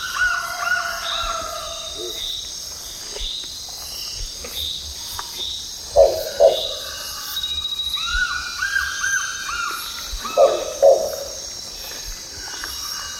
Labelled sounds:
Moluccan Owlet-nightjar (Aegotheles crinifrons)
- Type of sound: call